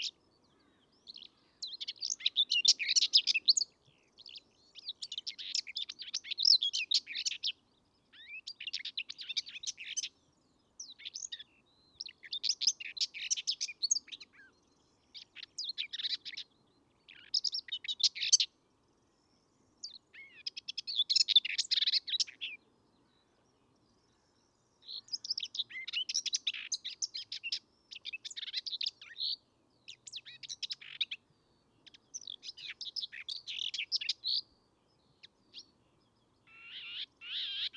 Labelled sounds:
Common Whitethroat (Curruca communis)
- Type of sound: song